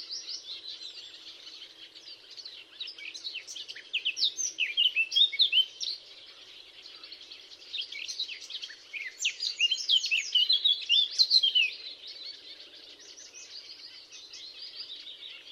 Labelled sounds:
Eurasian Blackcap (Sylvia atricapilla)
- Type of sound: song